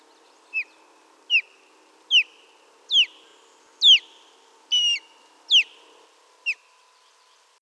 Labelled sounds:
Western Osprey (Pandion haliaetus)
- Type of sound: call
- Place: Tri Lakes, Douglas County, Wisconsin., United States
- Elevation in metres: 360
- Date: 2012-06-06 07:00
- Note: guard call